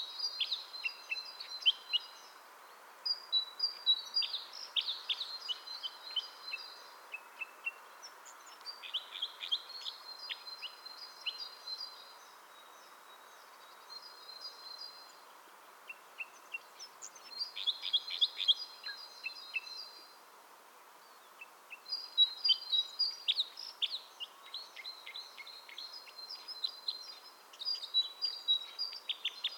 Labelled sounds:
Red Crossbill (Loxia curvirostra)
- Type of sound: song